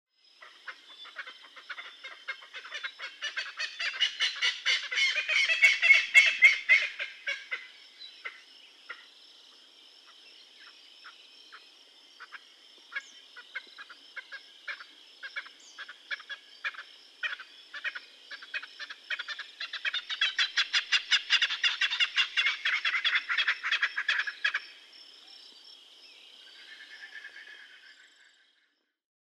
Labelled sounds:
Hildebrandt's Spurfowl (Pternistis hildebrandti)
- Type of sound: call
- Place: Plains around Chelinda, Nyika NP, Malawi
- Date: 2017-12-10 17:30